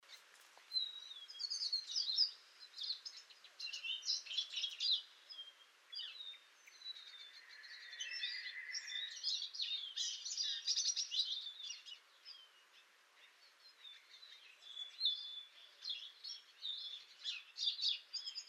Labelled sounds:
Lesser Goldfinch (Spinus psaltria)
- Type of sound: song
- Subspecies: hesperophilus
- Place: Portal, Arizona, United States
- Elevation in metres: 1400
- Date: 2015-06-02 06:04
- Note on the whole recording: much vocal appropriation; singing from the crown of an oak tree with others nearby